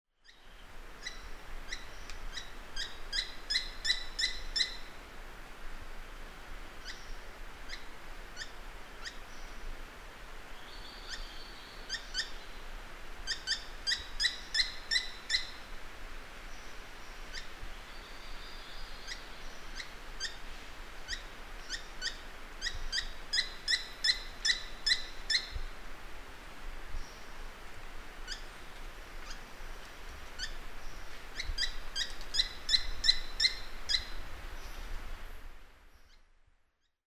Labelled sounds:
Buff-throated Tody-Tyrant (Hemitriccus rufigularis)
- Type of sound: song
- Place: Wildsumaco, 5km NW Guagua Sumaco, Napo, Ecuador
- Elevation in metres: 1400
- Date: 2012-06-12 11:50
- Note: This bird was exposed to recorded playback 4 hours ago and it still seems to be agitated! I did not detect any neighboring territories